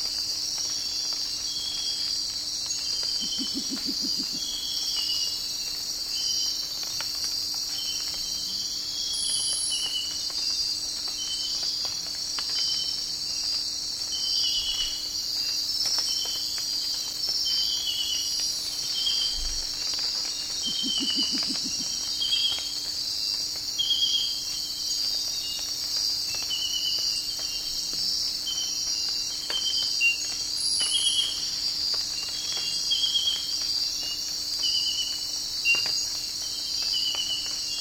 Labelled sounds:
Spectacled Owl (Pulsatrix perspicillata)